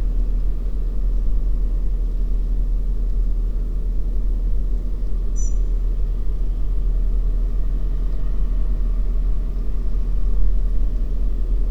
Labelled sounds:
Spotted Flycatcher (Muscicapa striata)
- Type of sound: nocturnal flight call
- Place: Rosslare Harbour, Wexford, County Wexford, Ireland
- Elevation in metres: 20
- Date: 2023-09-08 00:00